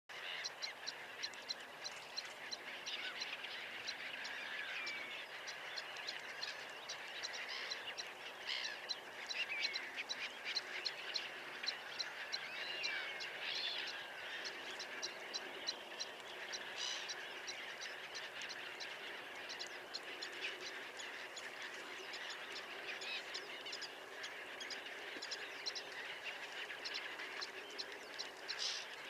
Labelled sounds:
Water Rail (Rallus aquaticus)
- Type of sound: call
- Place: Oare, Kent, England, United Kingdom
- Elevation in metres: 0
- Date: 2015-08-07 08:00